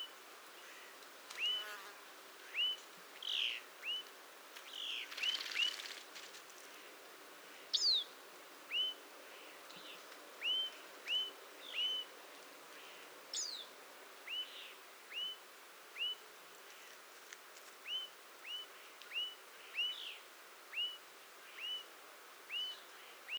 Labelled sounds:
Hooded Grosbeak (Hesperiphona abeillei)